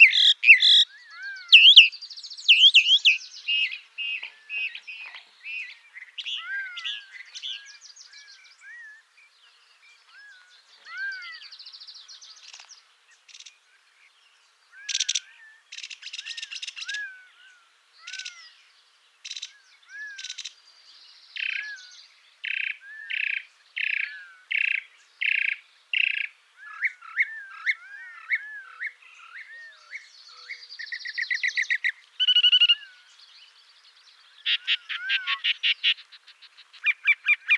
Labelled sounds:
Northern Mockingbird (Mimus polyglottos)
- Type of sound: song